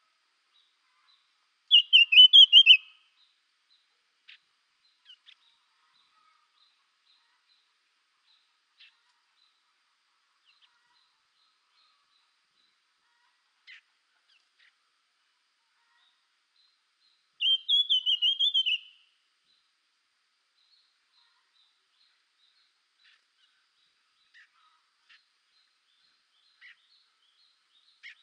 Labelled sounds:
Dusky Fulvetta (Schoeniparus brunneus)